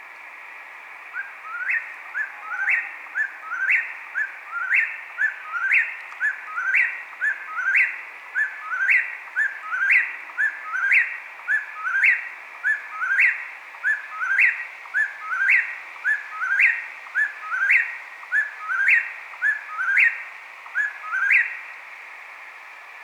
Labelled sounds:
Eastern Whip-poor-will (Antrostomus vociferus)
- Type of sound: song
- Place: T.S. Roberts Bird Sanctuary, Hennepin, Minnesota, United States
- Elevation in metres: 260
- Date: 2017-05-13 21:00
- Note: Singing from the treetops between insect hunting trips. A migrant that is not likely to stay long